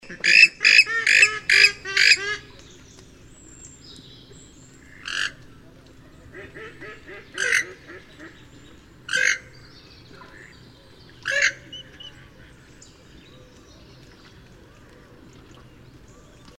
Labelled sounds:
Western Swamphen (Porphyrio porphyrio)
- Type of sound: alarm call, call
- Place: Estany d'Ivars-Vilasana, El Pla d'Urgell, Catalunya, Spain
- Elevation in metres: 240
- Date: 2018-10-20 09:30
- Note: Mallard at 0:06